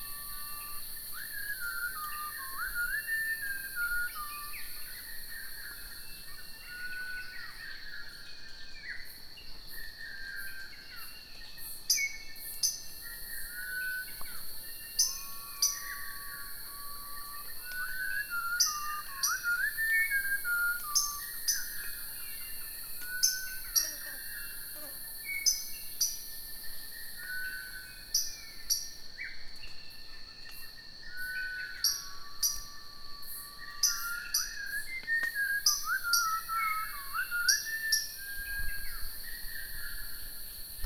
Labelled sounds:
Blue-shouldered Robin-Chat (Cossypha cyanocampter)
- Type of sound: song